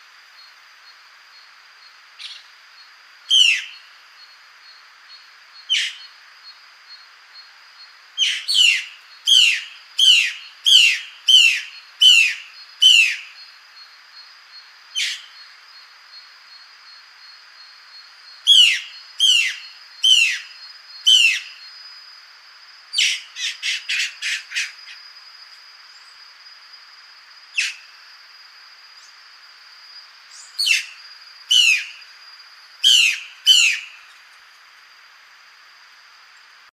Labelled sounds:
Violaceous Jay (Cyanocorax violaceus)
- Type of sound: call